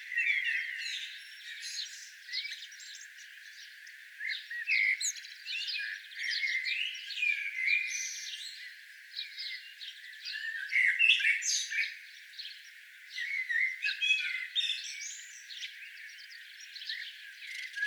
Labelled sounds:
Common Blackbird (Turdus merula)
- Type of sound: song